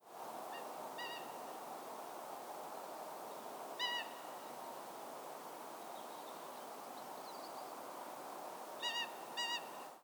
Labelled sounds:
Eurasian Coot (Fulica atra)
- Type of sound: nocturnal flight call
- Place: Monument A Georges Brugmann (near Jette), Bruxelles, Belgium
- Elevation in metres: 40
- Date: 2021-03-10 03:57
- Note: NFC, nocmig recording. Editing: amplify +10 db. Hi-pass: 1KHz -6db